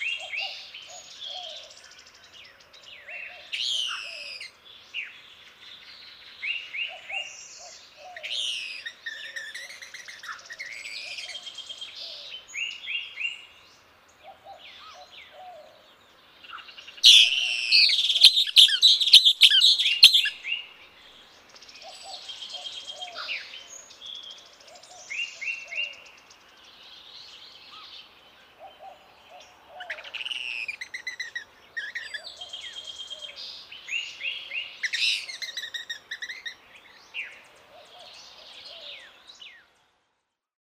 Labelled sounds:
Thick-billed Kingbird (Tyrannus crassirostris)
- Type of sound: call